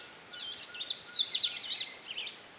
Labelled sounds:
Yellow-bellied Seedeater (Sporophila nigricollis)
- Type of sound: song
- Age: adult
- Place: Caturaí-Goiás Rio dos peixes, Brazil
- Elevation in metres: 700
- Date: 2023-05-07 9:55
- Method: in the hand